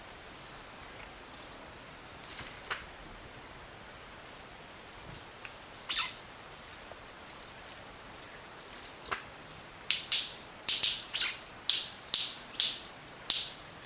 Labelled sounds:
White-bearded Manakin (Manacus manacus)